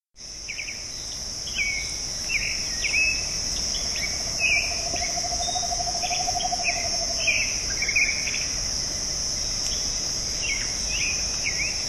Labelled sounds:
Creamy-bellied Thrush (Turdus amaurochalinus)
- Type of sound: song
- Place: Salto Department, Uruguay
- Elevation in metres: 90
- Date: 2018-11-30 20:00